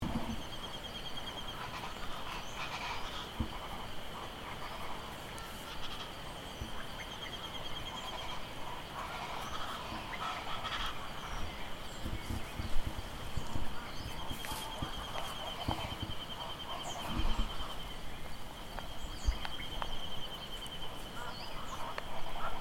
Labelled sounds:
Colombian Chachalaca (Ortalis columbiana)
- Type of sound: song
- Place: Heliconia, Antioquia, Colombia
- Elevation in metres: 1900
- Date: 2017-06-28 07:30
- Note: Probably same group as XC437271, but from 100 meters from that recording. Same habitat conditions. One of the sub groups